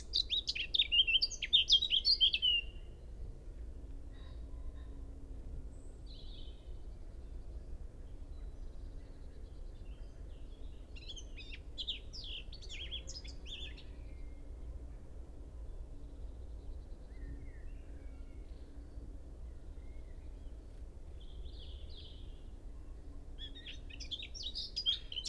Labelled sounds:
Eurasian Blackcap (Sylvia atricapilla)
- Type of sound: song